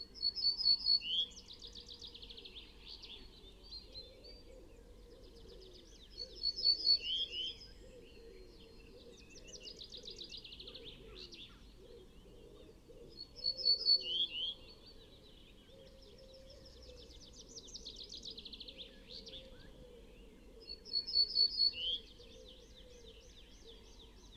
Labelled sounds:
Ortolan Bunting (Emberiza hortulana)
- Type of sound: song